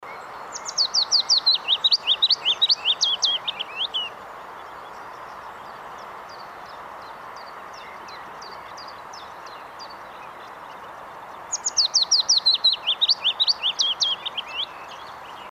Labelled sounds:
Willow Warbler (Phylloscopus trochilus)
- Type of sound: song
- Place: Rammey Marsh, Enfield, United Kingdom
- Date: 2012-06-02 07:45